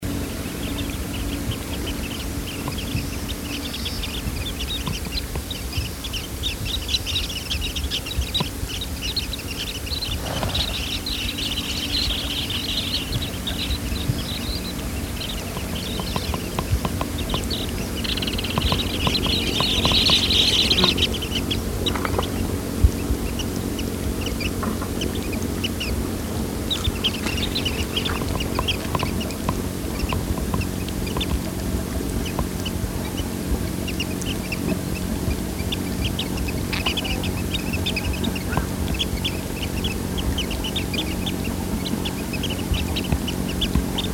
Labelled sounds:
Western Sandpiper (Calidris mauri)
- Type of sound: call
- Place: British Columbia: Shoal Bay, E Thurlow Island, Canada
- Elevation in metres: 0
- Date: 2018-08-13 15:00
- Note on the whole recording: Presumably juveniles